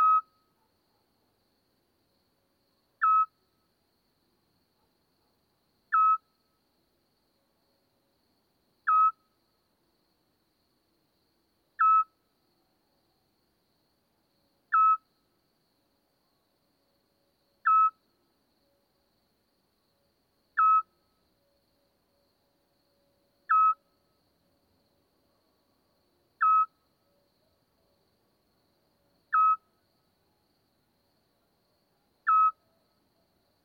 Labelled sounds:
Eurasian Scops Owl (Otus scops)
- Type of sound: song